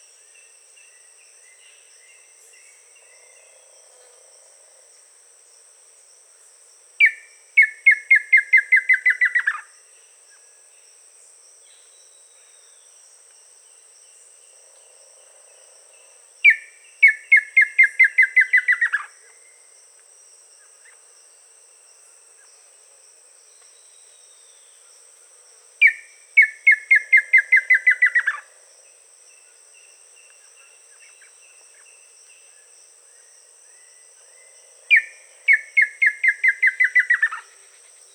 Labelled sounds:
White-lined Antbird (Myrmoborus lophotes)
- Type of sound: song